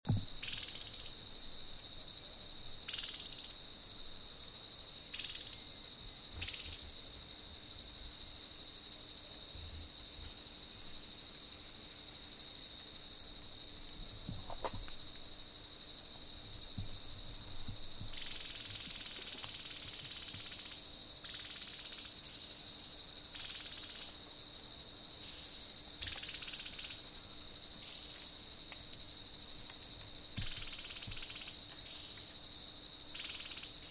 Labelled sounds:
Rufous-backed Stipplethroat (Epinecrophylla haematonota)
- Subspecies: haematonota